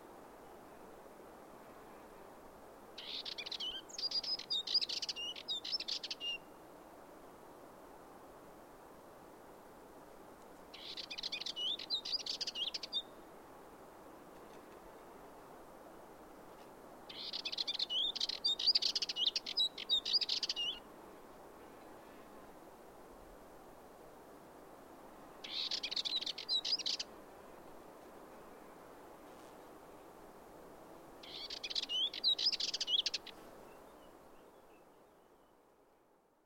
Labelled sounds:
Subalpine Warbler (Sylvia cantillans)
- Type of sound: song